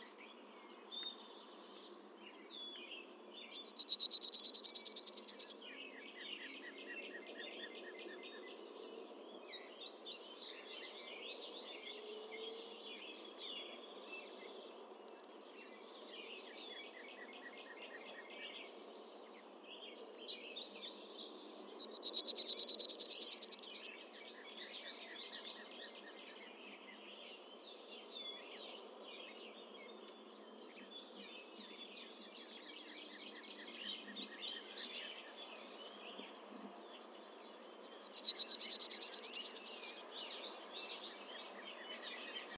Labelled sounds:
Prairie Warbler (Setophaga discolor)
- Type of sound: song